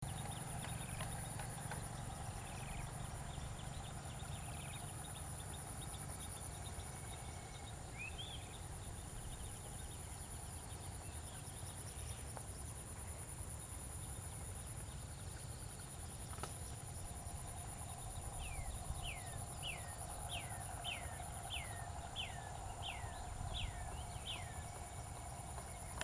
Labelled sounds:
Striated Babbler (Argya earlei)
- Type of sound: call
- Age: adult
- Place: Nyaungdon, Maubin, Ayeyarwady, Myanmar
- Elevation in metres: 0
- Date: 2016-05-04 09:30